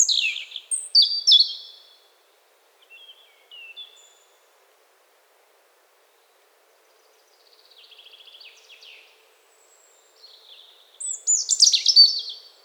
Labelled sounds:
European Robin (Erithacus rubecula)
- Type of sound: song